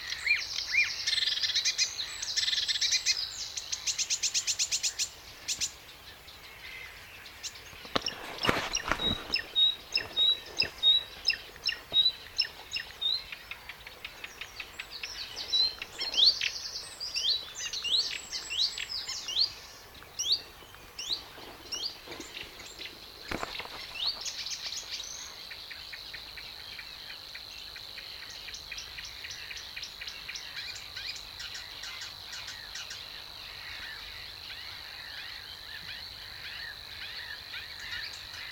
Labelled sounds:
Savi's Warbler (Locustella luscinioides)
- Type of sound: song
- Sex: male
- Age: adult
- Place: Stavtrup, Aarhus Municipality, Central Denmark Region, Denmark
- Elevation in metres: 0
- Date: 2023-06-25 04:00
- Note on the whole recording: There are several backgroundspecies